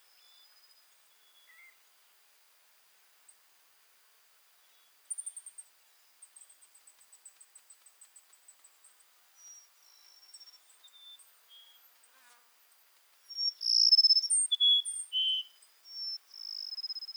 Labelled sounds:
Cassin's Sparrow (Peucaea cassinii)
- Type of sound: song